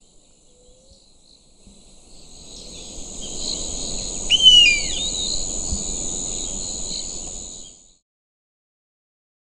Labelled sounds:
Grey-lined Hawk (Buteo nitidus)
- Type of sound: call
- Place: Corredores, Villa Neily--Calle La Papayera, Costa Rica
- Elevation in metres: 20
- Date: 2017-05-13 16:45
- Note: Single bird calling naturally, no play back used nor was the bird disturbed. Sitting on stump, then flew to a tree a bit further as it was attacked by some flycatchers